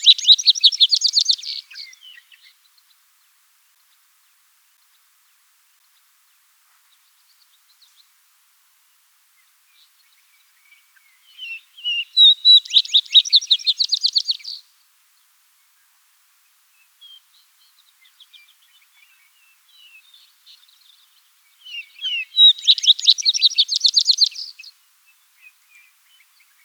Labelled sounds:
Vesper Sparrow (Pooecetes gramineus)
- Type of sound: song